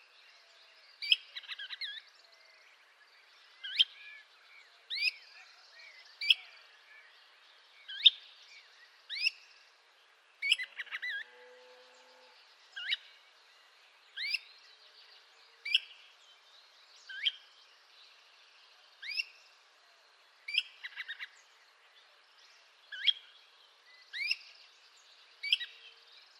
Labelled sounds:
Nutting's Flycatcher (Myiarchus nuttingi)
- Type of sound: dawn song